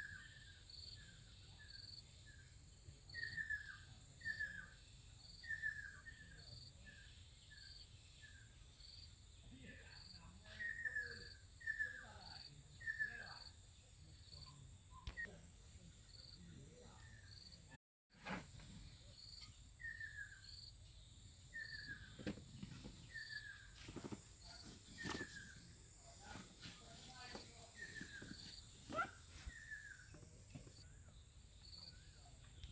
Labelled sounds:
Ruddy Kingfisher (Halcyon coromanda)
- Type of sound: song